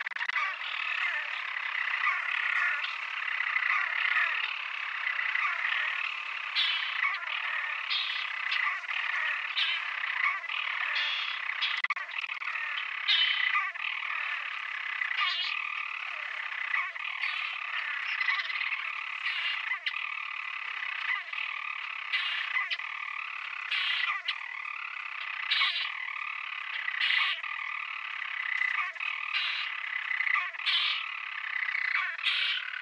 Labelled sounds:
European Storm Petrel (Hydrobates pelagicus)